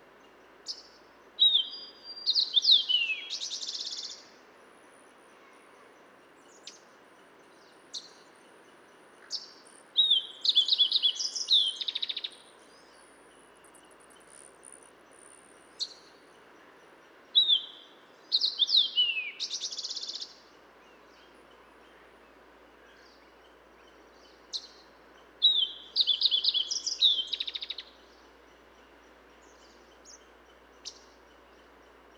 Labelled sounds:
Sooty Fox Sparrow (Passerella unalaschcensis)
- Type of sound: song